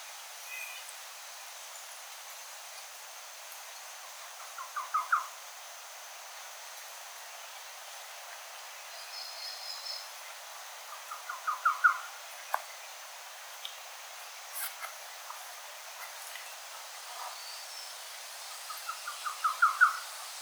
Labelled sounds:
Orange-breasted Trogon (Harpactes oreskios)
- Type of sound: song